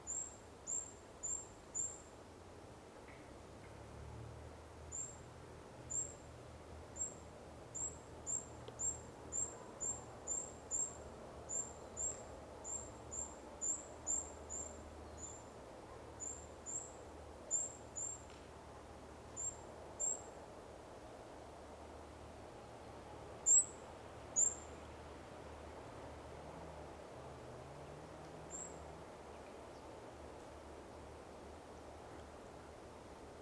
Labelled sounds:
European Crested Tit (Lophophanes cristatus)
- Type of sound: call